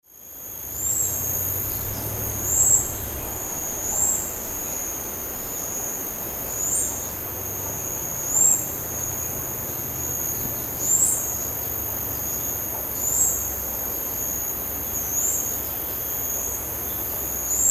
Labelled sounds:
Yellow-olive Flatbill (Tolmomyias sulphurescens)
- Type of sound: call
- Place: Omega Tours Lodge, La Cuenca, Atlantida, Honduras
- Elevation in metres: 220
- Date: 2015-08-14 08:05
- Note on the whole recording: As XC269507. Calls from 2 individuals from 0:00, 0:02 etc